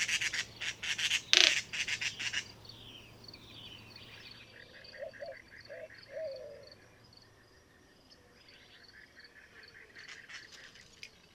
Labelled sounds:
Greater Roadrunner (Geococcyx californianus)
- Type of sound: bill rattle